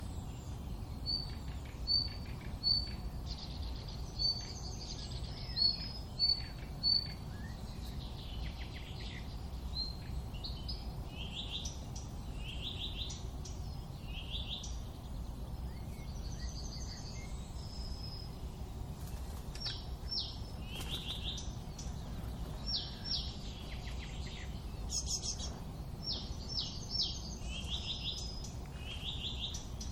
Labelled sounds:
Blyth's Reed Warbler (Acrocephalus dumetorum)
- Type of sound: imitation, song
- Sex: male
- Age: adult
- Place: Region Hannover (near Langenhagen), Niedersachsen, Germany
- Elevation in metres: 50
- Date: 2021-06-24 06:08
- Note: Tascam DR-05X – recording not modified. Recorded in ground herbal layer. Bird was mainly singing from the top of a mugwort (Artemisia vulgaris – „Beifuß“ in German) plant. Imitation of parus major and phoenicurus ochruros